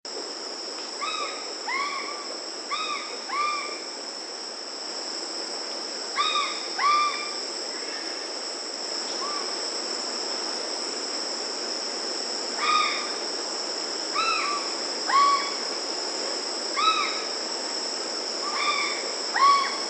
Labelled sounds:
Grey Crow (Corvus tristis)
- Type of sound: call
- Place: Batanta, beach nr Selat Sagawin, Raja Ampat, West Papua, Indonesia
- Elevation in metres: 20
- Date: 2013-07-31 12:55